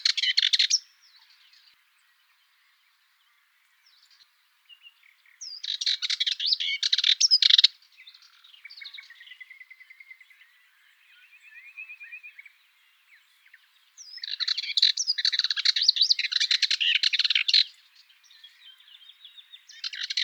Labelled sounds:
Eastern Subalpine Warbler (Curruca cantillans)
- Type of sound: song